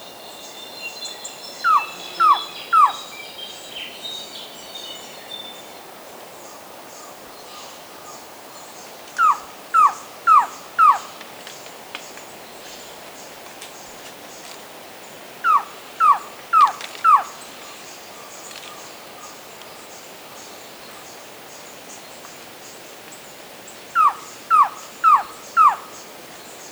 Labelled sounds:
Mountain Trogon (Trogon mexicanus)
- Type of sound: song